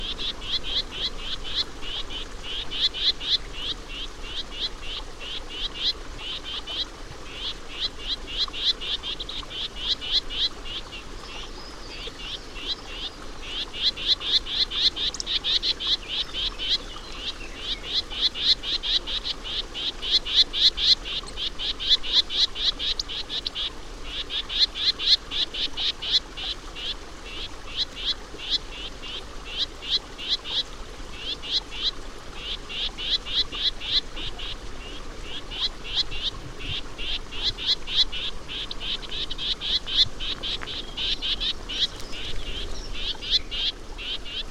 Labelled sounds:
Common Whitethroat (Curruca communis)
- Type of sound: alarm call
- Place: Derrynafinnia, County Cork, Ireland
- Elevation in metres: 0
- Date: 2021-05-30 13:00